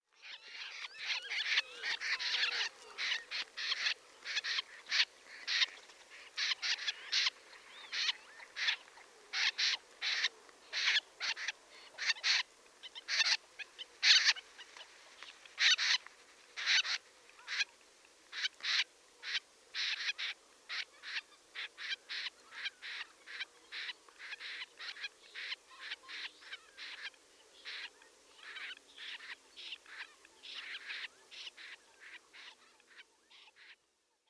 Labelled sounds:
Common Snipe (Gallinago gallinago)
- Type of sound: call
- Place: Arrondissement des Sables-d'Olonne (near La Barre-de-Monts), Vendée, Pays de la Loire, France
- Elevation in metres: 0
- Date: 2021-04-07 20:30